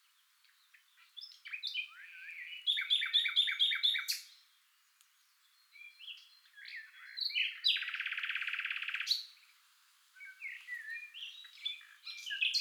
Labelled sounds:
Common Nightingale (Luscinia megarhynchos)
- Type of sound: song
- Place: Main-Kinzig-Kreis (near Maintal), Darmstadt, Hessen, Germany
- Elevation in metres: 190
- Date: 2023-05-07 07:00